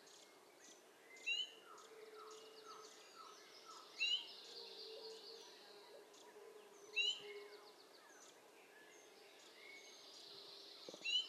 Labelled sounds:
Mountain Trogon (Trogon mexicanus)
- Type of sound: song